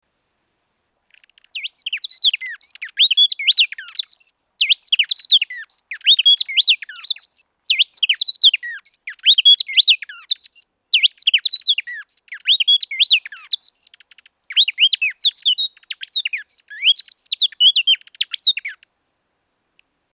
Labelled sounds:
Hermit Wood Wren (Henicorhina anachoreta)
- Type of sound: song
- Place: San Lorenzo Ridge, Santa Marta Mountains, Colombia
- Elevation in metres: 2600
- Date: 2014-01-24 09:00
- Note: natural vocalization; song from a pair of birds moving low through chusquea bamboo